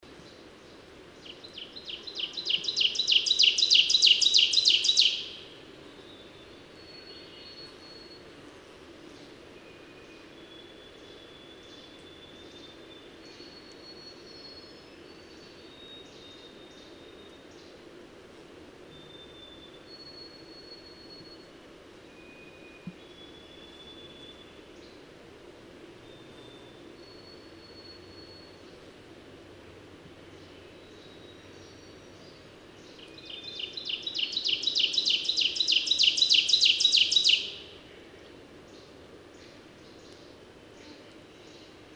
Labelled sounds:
Ovenbird (Seiurus aurocapilla)
- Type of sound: song
- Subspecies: aurocapilla
- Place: Beatton Provincial Park, British Columbia, Canada
- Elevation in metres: 700
- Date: 2014-06-18 09:04
- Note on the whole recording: Individual No 3 of three recorded at this locality; interval altered at 1:35 to remove annotation